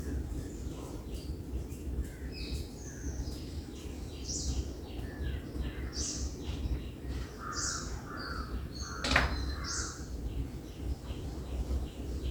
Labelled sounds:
Greenish Warbler (Phylloscopus trochiloides)
- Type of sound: call
- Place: IISc Bangalore, India
- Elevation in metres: 920
- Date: 2023-09-13 06:30